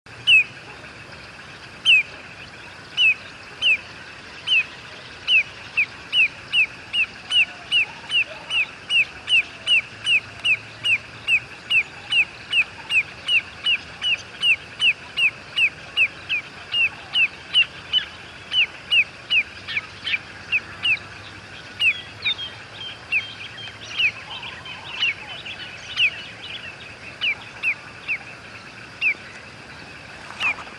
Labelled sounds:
Lesser Yellowlegs (Tringa flavipes)
- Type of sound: song
- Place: Piscicultura - Goiânia, Goiânia, Goiás, Brazil
- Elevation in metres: 700
- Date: 2017-09-30 08:21